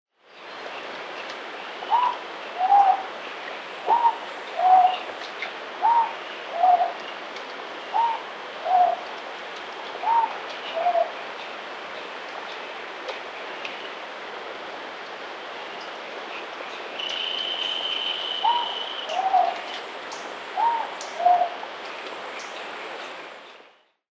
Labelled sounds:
MacKinlay's Cuckoo-Dove (Macropygia mackinlayi)
- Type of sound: song
- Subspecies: arossi
- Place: Aiope headwaters, Kunua District, Autonomous Region of Bougainville, Papua New Guinea
- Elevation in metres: 1440
- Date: 2019-11-01 08:20